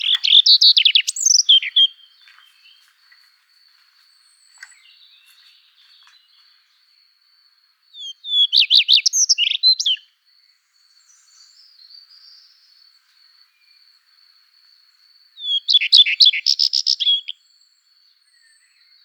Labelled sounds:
Common Redstart (Phoenicurus phoenicurus)
- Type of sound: song
- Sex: male
- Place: Gerfalco, Grosseto, Tuscany, Italy
- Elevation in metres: 750
- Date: 2013-06-02 17:30